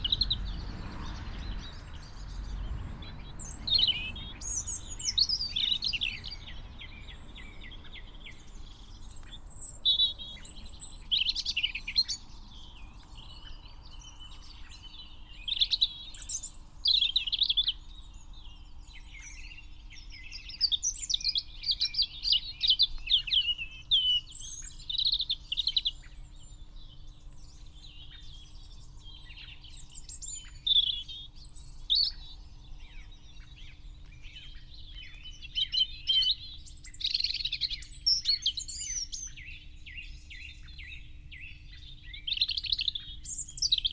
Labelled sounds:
European Robin (Erithacus rubecula)
- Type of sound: song